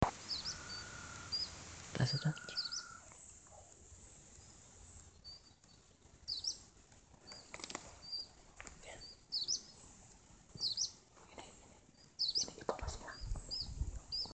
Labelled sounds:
Hume's Leaf Warbler (Phylloscopus humei)
- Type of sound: call
- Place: Emek Hulah, Tzfat, North District, Israel
- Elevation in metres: 6
- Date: 2014-11-29 08:30